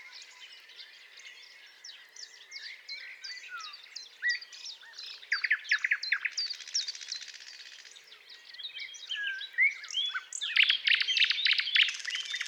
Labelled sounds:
Thrush Nightingale (Luscinia luscinia)
- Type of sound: song